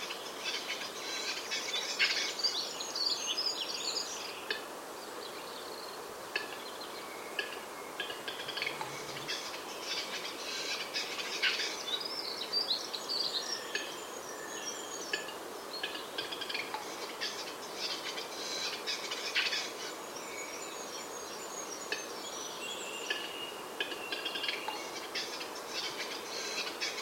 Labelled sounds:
Western Capercaillie (Tetrao urogallus)
- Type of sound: song